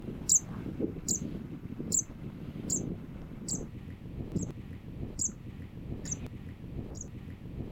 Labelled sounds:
Zitting Cisticola (Cisticola juncidis)
- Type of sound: song
- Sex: male
- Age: adult
- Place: Hâble Ault (near Cayeux-sur-Mer), Somme, Hauts-de-France, France
- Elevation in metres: 0
- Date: 2021-05-22 10:00